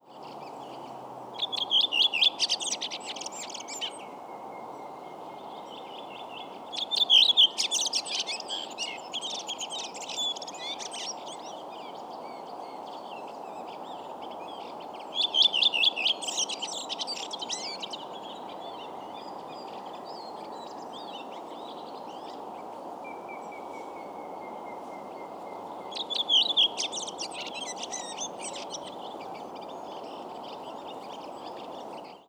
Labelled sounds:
Redwing (Turdus iliacus)
- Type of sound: song
- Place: Baggböle, Umeå, Västerbottens län, Sweden
- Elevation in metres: 10
- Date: 2017-04-28 08:00